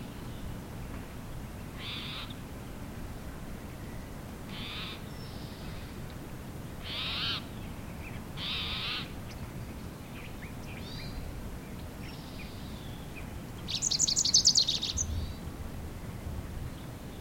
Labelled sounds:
Rufous-crowned Sparrow (Aimophila ruficeps)
- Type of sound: song